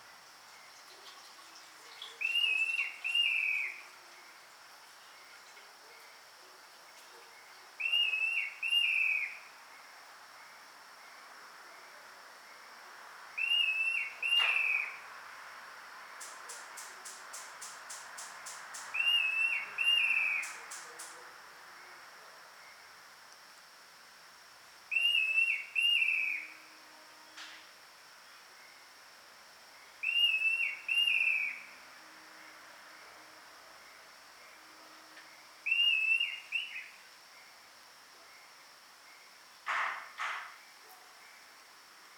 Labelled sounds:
Montane Nightjar (Caprimulgus poliocephalus)
- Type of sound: song